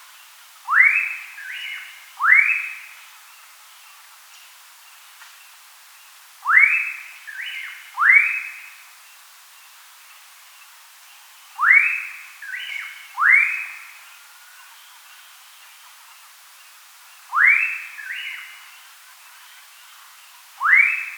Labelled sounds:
Fülleborn's Boubou (Laniarius fuelleborni)
- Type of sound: call